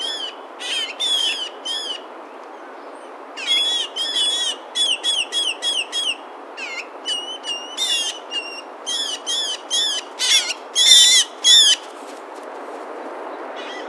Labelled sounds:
Southern Mountain Cacique (Cacicus chrysonotus)
- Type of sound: call
- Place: Pariahuanca, E of town, Junin dept., Peru
- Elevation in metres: 2400
- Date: 2008-07-15 08:30
- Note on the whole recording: Response to playback (of XC171775) from a trio of birds in second growth scrub along gully in deciduous montane forest, perched about 5-8m up in small trees. At the end of the cut, they flew overhead, headed downslope. Given the split of C. chrysonotus, this population seems most similar morphologically to nominate chrysonotus, but it is right at the turnover of the two 'species' and in fact at this site, birds are intermediate in plumage (and seem very similar vocally to C. 'leucoramphus' peruvianus). A photo of one of these birds collected following the recording here: